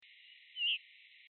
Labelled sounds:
Veery (Catharus fuscescens)
- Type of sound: nocturnal flight call
- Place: United States Caroline New York Nocturnal Flight Call Recording Station, United States
- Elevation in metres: 400
- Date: 2012-05-13
- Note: Nocturnal Flight Call